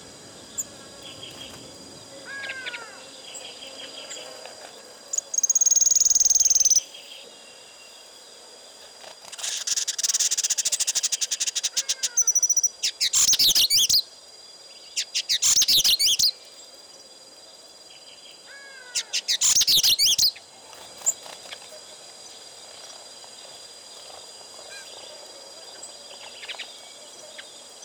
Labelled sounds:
Dusky Indigobird (Vidua funerea)
- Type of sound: song
- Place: Kurisa Moya, Tzaneen, Limpopo, South Africa
- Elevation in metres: 1500
- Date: 2019-01-15 15:30